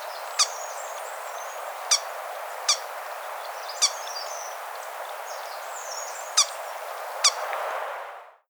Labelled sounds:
Buff-winged Starfrontlet (Coeligena lutetiae)
- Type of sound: flight call
- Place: Provincia de Napo, Ecuador
- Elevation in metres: 3600
- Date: 2017-09-12 16:30